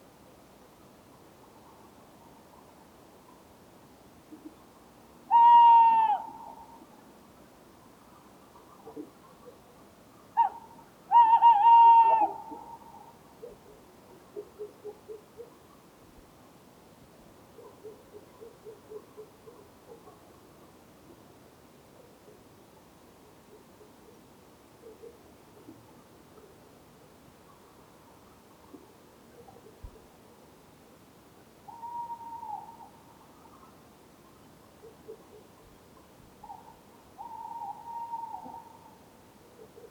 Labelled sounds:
Tawny Owl (Strix aluco)
- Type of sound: song